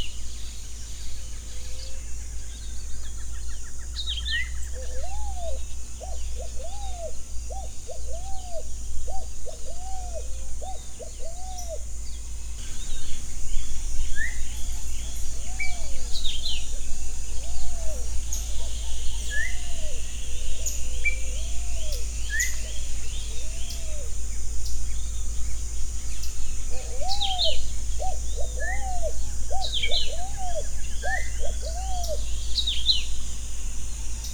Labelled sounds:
Pale-vented Pigeon (Patagioenas cayennensis)
- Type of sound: song